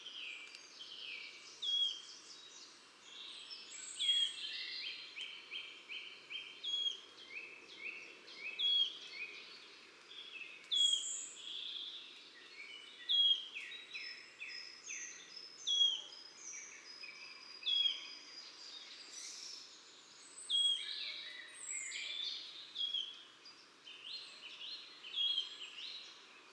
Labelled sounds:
Wood Warbler (Phylloscopus sibilatrix)
- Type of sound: call
- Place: Arrondissement de Cherbourg (near Saussemesnil), Manche, Normandy, France
- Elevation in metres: 130
- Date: 2022-05-17 20:00